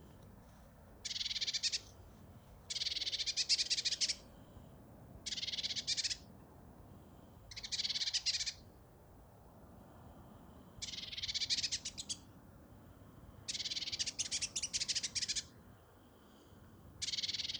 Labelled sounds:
Great Tit (Parus major)